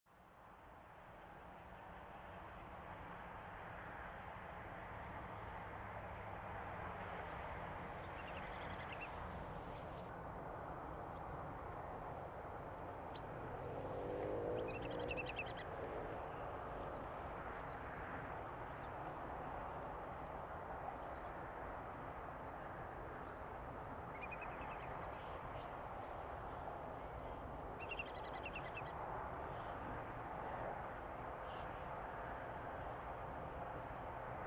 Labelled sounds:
Eurasian Whimbrel (Numenius phaeopus)
- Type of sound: flight call
- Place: Hochfläche östlich Hochdorf an der Enz bei Ludwigsburg, Baden-Württemberg, Germany
- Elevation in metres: 340
- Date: 2023-08-18 08:15
- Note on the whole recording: Durchziehender Regenbrachvogel fliegt über 12 Minuten im Bereich des Beobachtungsplatzes umher und ruft dabei ausgiebig. Geht letztlich nach Südwesten ab